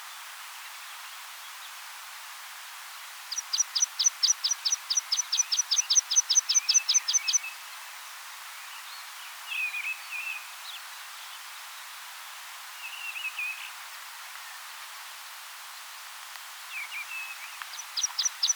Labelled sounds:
Meadow Pipit (Anthus pratensis)
- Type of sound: song